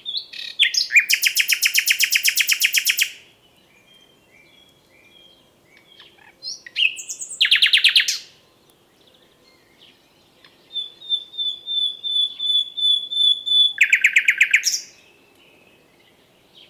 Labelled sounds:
Common Nightingale (Luscinia megarhynchos)
- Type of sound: song